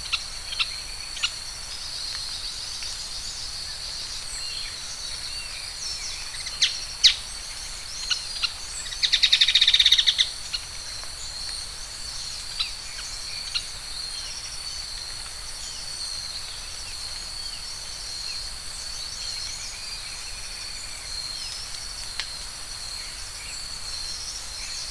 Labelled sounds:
Striated Softtail (Thripophaga macroura)
- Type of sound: duet